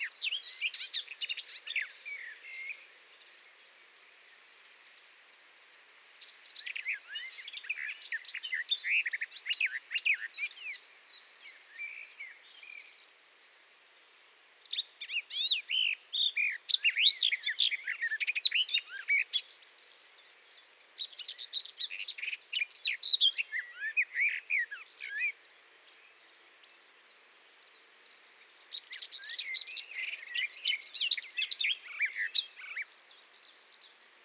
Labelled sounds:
Garden Warbler (Sylvia borin)
- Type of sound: song